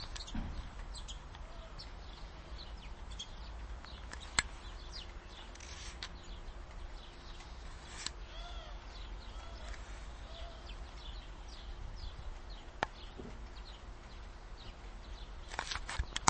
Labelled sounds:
House Sparrow (Passer domesticus)
- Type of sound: aberrant, alarm call, call, song
- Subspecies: domesticus
- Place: Gmina Kęty (near Kęty), Powiat oświęcimski, Małopolskie, Poland
- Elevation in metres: 280
- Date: 2021-03-05 13:28
- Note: a bit similar to Passer montanus voice